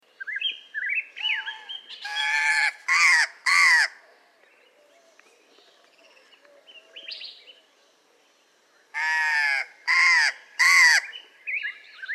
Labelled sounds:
Sinaloa Crow (Corvus sinaloae)
- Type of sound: call
- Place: Arroyo La Aduana, Álamos, Sonora, Mexico
- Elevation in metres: 500
- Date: 2019-07-23 10:21
- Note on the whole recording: perched bird